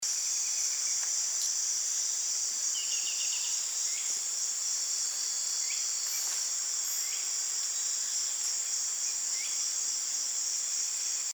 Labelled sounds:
Slender-footed Tyrannulet (Zimmerius gracilipes)
- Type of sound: call, song
- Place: Allpahuayo-Mishana Reserve, Loreto, Peru
- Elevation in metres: 130
- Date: 2015-12-22 09:30